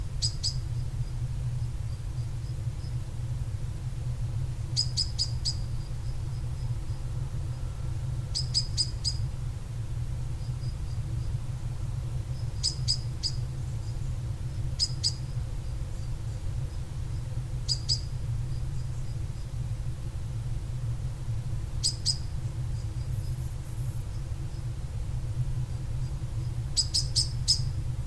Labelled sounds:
Common Blackbird (Turdus merula)
- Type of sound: alarm call, call
- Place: Roosendaal, Roosendaal, Noord-Brabant, Netherlands
- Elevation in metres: 10
- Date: 2020-11-15 07:25